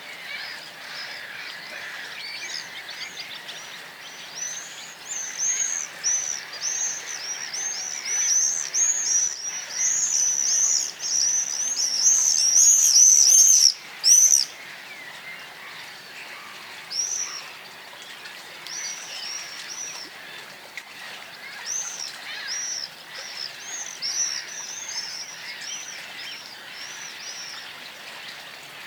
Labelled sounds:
Common Swift (Apus apus)
- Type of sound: call, flight call
- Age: adult
- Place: Rheindelta: Neuer Rhein Mündung, Lagune, Hard, Vorarlberg, Austria
- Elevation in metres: 400
- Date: 2021-05-12 13:30